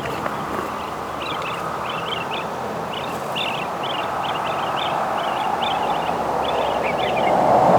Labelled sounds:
White-throated Bee-eater (Merops albicollis)
- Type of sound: call, flight call
- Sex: male
- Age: adult
- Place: Gem West (near Imbo), Rangwe, Homa Bay County, Kenya
- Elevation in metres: 1300
- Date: 2023-05-31 07:30